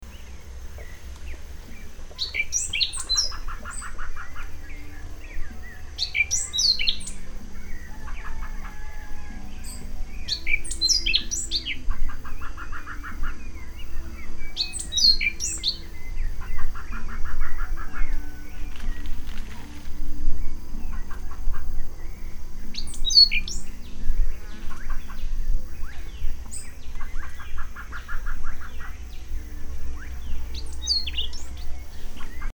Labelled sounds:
Orange-billed Nightingale-Thrush (Catharus aurantiirostris)
- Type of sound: song
- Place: PN Santa Barbara, Zona de amortiguamiento, Sector El Cedral, Honduras
- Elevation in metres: 1600
- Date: 2019-07-03 16:23